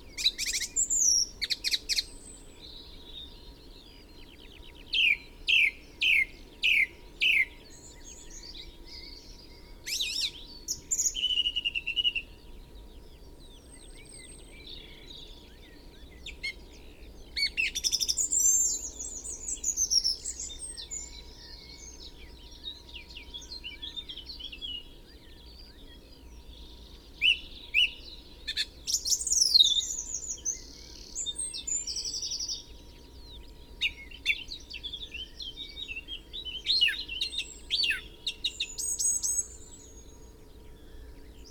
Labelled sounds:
Song Thrush (Turdus philomelos)
- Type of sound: song